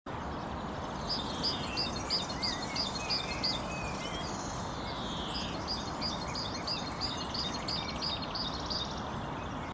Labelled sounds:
Great Tit (Parus major)
- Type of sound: song
- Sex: male
- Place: parque del alamillo, sevilla, andalucía, Spain
- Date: 2015-04-29
- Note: El hábitat es un gran parque periurbano conectado con el río Guadalquivir. La práctica totalidad de su vegetación es autóptona y dispone además de dos buenas lagunas